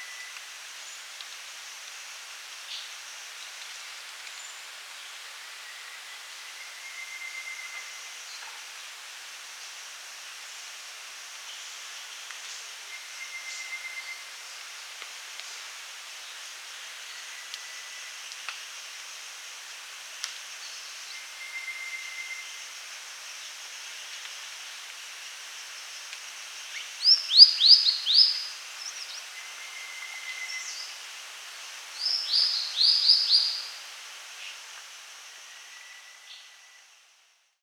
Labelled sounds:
Scarlet Minivet (Pericrocotus speciosus)
- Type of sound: song